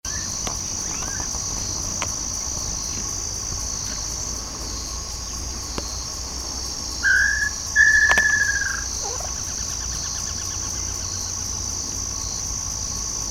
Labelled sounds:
Small-billed Tinamou (Crypturellus parvirostris)
- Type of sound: call
- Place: Parque Nacional da Serra da Canastra (near São Roque de Minas), São Roque de Minas, Minas Gerais, Brazil
- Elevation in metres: 800
- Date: 2010-02-19 09:35